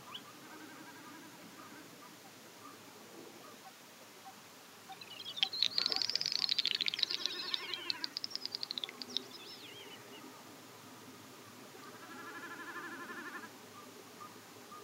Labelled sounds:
Great Snipe (Gallinago media)
- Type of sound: song